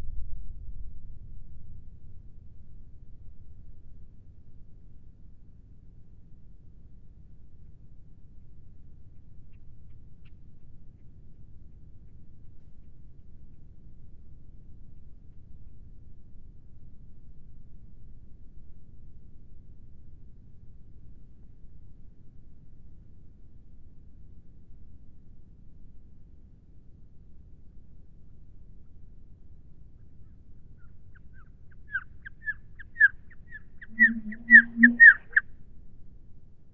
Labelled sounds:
Fuegian Snipe (Gallinago stricklandii)
- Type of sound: nocturnal flight call